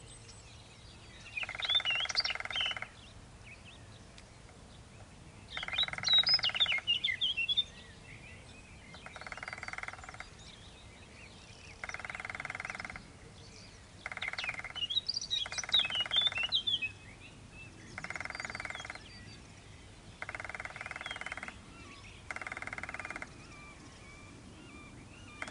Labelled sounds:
Lesser Spotted Woodpecker (Dryobates minor)
- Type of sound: drumming, song
- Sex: male
- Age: adult
- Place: Tübingen (near Ammerbuch), Tübingen, Baden-Württemberg, Germany
- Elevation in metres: 500
- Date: 2016-04-22 11:00